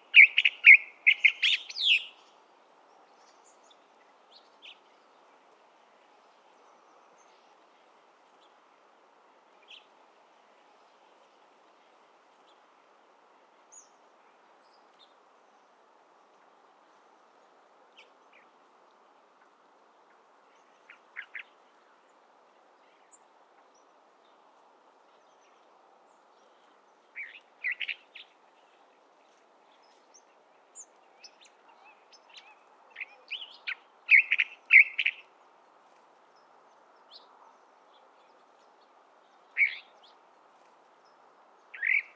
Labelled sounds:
California Thrasher (Toxostoma redivivum)